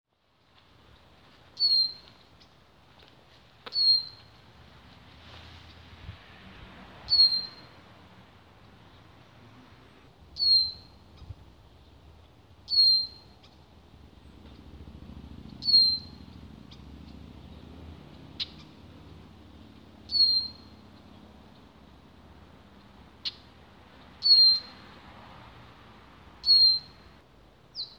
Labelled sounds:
Brewer's Blackbird (Euphagus cyanocephalus)
- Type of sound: call
- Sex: male
- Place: Saanichton, British Columbia, Canada
- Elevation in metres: 60
- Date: 2019-06-17 17:30